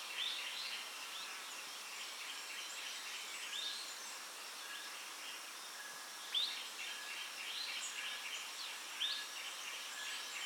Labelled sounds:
Knysna Woodpecker (Campethera notata)
- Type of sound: call